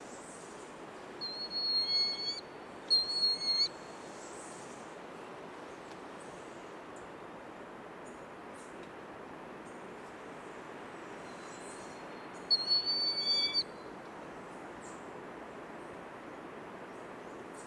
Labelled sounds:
Broad-winged Hawk (Buteo platypterus)
- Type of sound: flight call
- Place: Micoud, St Lucia
- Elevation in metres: 200
- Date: 1998-03-10 11:00